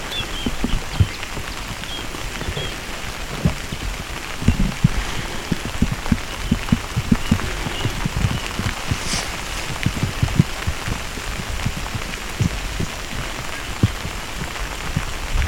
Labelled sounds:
Forbes's Mannikin (Lonchura forbesi)
- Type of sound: song
- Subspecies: forbesi
- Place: Lakamala, Limbin Rd., New Ireland Province, Papua New Guinea
- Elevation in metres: 950
- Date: 2014-02-15 13:00
- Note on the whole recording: A flock feeding in previously burned area with regenerating ferns (mostly) and grasses